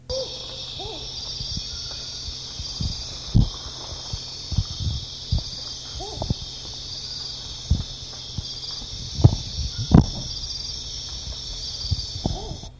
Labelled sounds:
Black-banded Owl (Strix huhula)
- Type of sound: song
- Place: Sacha Lodge, Rio Napo, Orellana, Ecuador
- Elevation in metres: 240
- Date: 2001-05-01 03:30